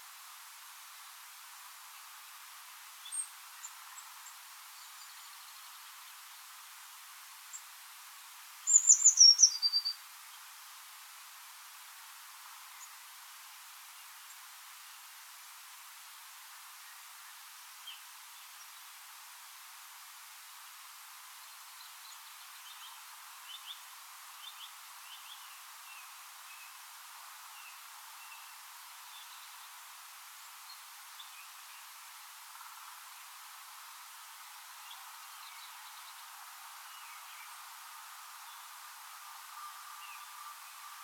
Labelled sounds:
Eurasian Blue Tit (Cyanistes caeruleus)